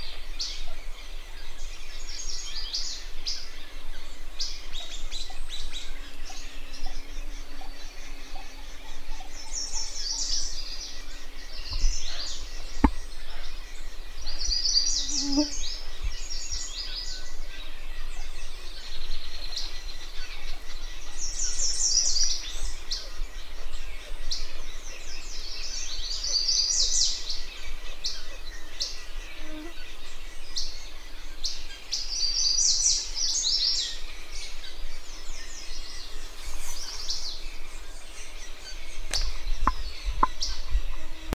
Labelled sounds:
Least Flycatcher (Empidonax minimus)